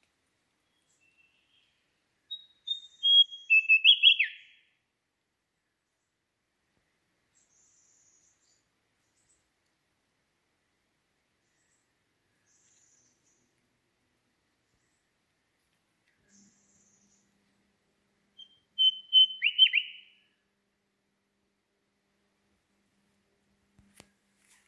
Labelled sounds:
Grey-bellied Tesia (Tesia cyaniventer)
- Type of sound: call